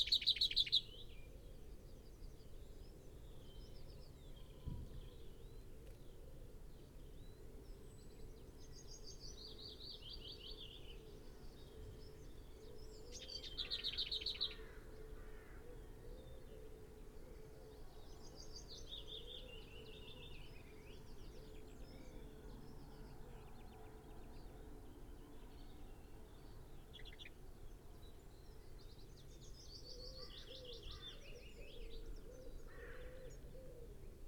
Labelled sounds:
Lesser Whitethroat (Curruca curruca)
- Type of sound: song